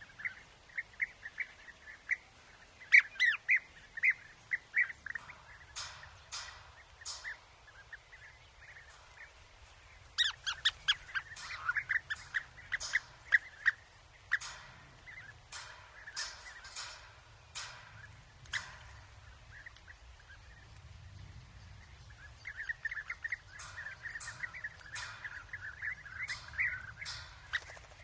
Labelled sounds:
European Bee-eater (Merops apiaster)